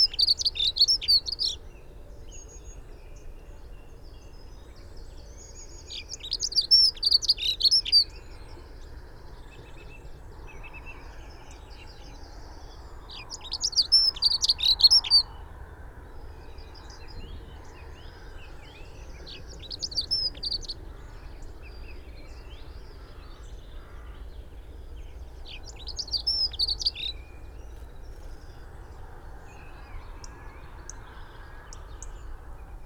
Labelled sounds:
Dunnock (Prunella modularis)
- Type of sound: song